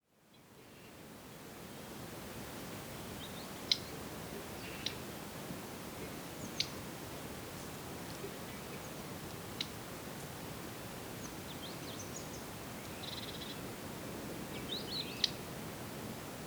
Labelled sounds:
Common Redstart (Phoenicurus phoenicurus)
- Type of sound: call
- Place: Junqueira--Sapal da Moita, Castro Marim, Faro, Portugal
- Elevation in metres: 0
- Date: 2022-09-11 07:51